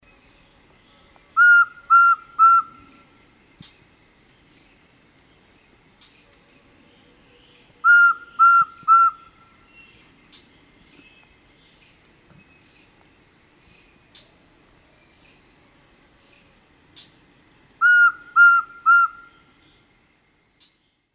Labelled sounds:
East Brazilian Pygmy Owl (Glaucidium minutissimum)
- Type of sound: song
- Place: Parque Estadual Intervales. Barra Grande, Brazil
- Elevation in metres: 800
- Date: 2002-08-12 18:05
- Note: Same bird, after playback. Now low down